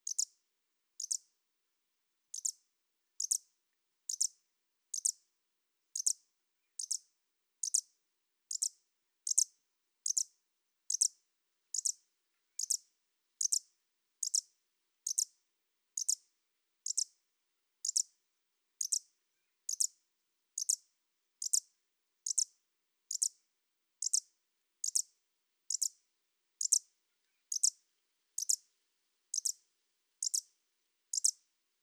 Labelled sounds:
Lesser Violetear (Colibri cyanotus)
- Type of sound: song